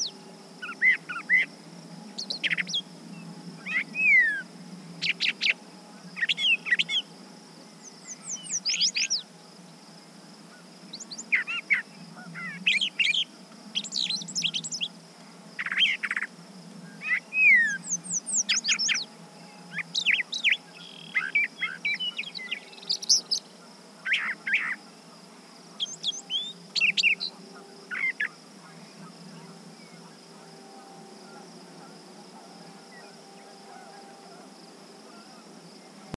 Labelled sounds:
Brown Thrasher (Toxostoma rufum)
- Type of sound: song